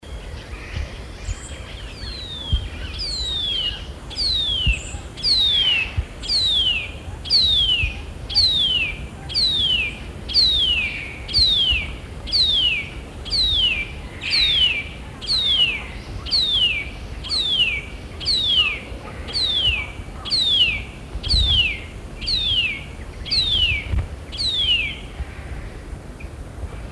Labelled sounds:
Makira Cicadabird (Edolisoma salomonis)
- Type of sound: song
- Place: Tawaitara 3 km E Kirakira, Makira, Solomon Islands
- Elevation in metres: 20
- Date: 2006-11-24 07:35
- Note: Possibly same bird as previous cut. Tape ref. B 410-416